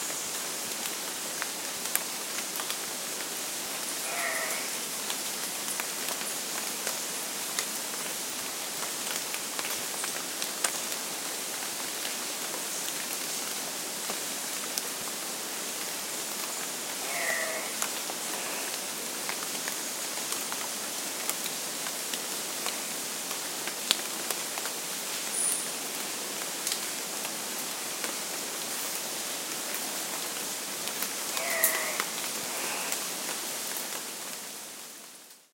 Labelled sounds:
Andean Cock-of-the-rock (Rupicola peruvianus)
- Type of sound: call